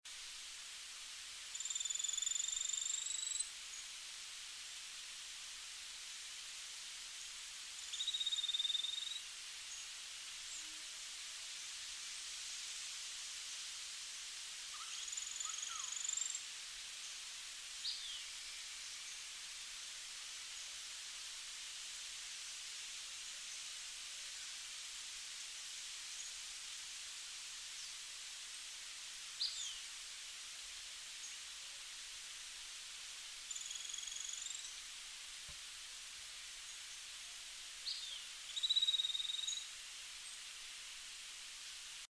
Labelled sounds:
Chestnut-crowned Becard (Pachyramphus castaneus)
- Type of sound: song
- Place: Ribeirão Quati, Parque Nacional da Serra do Itajaí, Indaial, Santa Catarina, Brazil
- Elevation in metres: 600
- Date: 2009-09-23